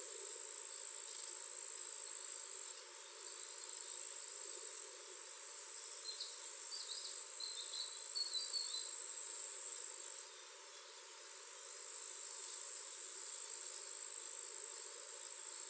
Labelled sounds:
European Robin (Erithacus rubecula)
- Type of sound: song